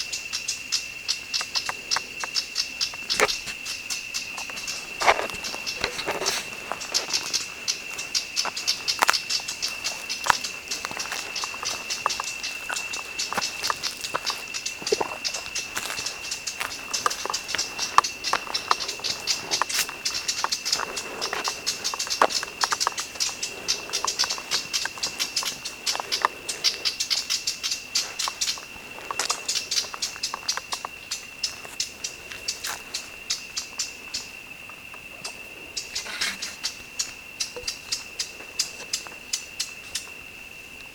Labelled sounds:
Red-crowned Ant Tanager (Habia rubica)
- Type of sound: call
- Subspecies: alfaroana
- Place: Provincia de Guanacaste, Costa Rica
- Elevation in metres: 340
- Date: 2017-01-22 10:30